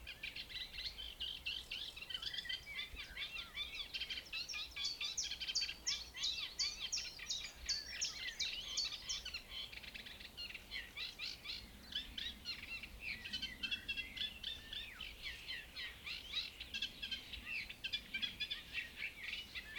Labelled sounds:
Eurasian Reed Warbler (Acrocephalus scirpaceus)
- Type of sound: song